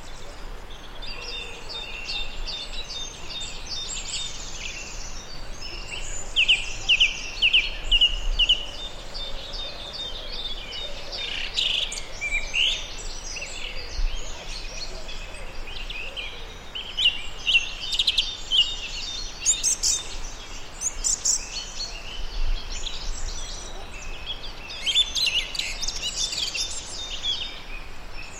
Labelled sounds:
Song Thrush (Turdus philomelos)
- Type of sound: song